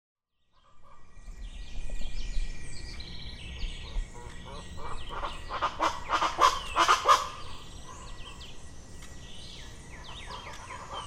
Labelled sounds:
Little Chachalaca (Ortalis motmot)
- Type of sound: song
- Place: Manaus, Amazonas, Brazil
- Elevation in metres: 50
- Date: 2017-09-26 05:30
- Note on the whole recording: Natural dawn chorus from a group in suburban neighborhood abutting a small patch of forest. The most on-mic birds were perched in mango tree. Just before sunup